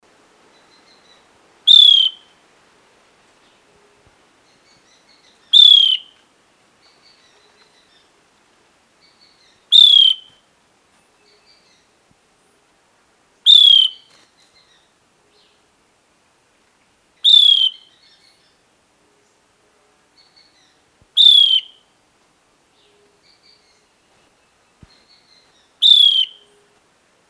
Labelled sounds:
Sierra Nevada Antpitta (Grallaria spatiator)
- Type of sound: call, song
- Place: RNA El Dorado, Santa Marta, Magdalena, Colombia
- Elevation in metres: 2800
- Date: 2008-02-07 07:00